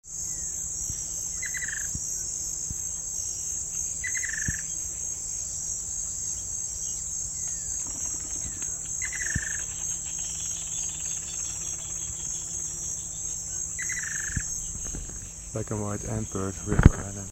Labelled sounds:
Black-and-white Antbird (Myrmochanes hemileucus)
- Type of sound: song
- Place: Ecuador Sani lodge, Napo, Ecuador
- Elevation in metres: 200
- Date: 2006-11-28 7:00